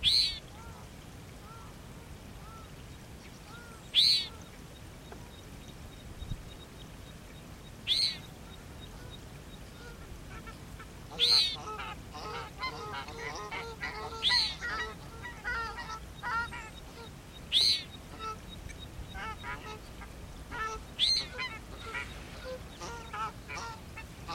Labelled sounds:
Cape Longclaw (Macronyx capensis)
- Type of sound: call